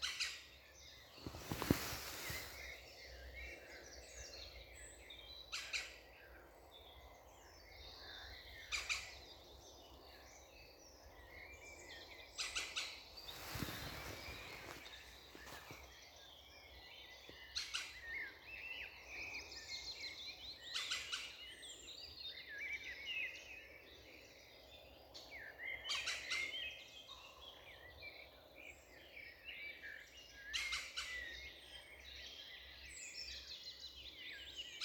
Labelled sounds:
European Green Woodpecker (Picus viridis)